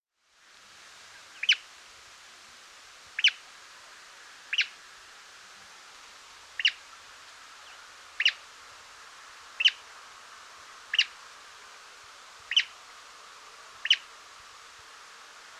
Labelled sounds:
Many-colored Rush Tyrant (Tachuris rubrigastra)